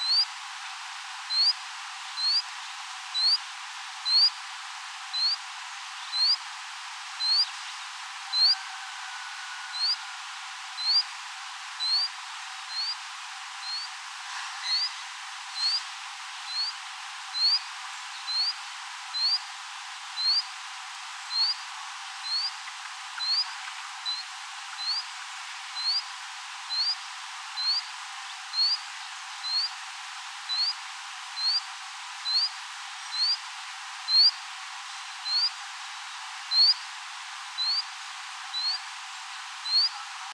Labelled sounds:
Plumbeous Water Redstart (Phoenicurus fuliginosus)
- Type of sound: call